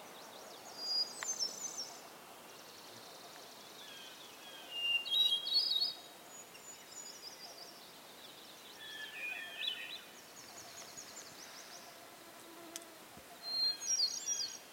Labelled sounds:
Hermit Thrush (Catharus guttatus)
- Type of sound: song